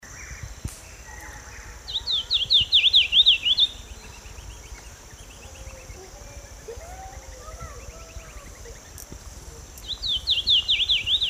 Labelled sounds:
Masked Yellowthroat (Geothlypis aequinoctialis)
- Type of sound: song
- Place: Curuçá, Pará, Brazil
- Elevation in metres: 0
- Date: 2009-05-30 08:00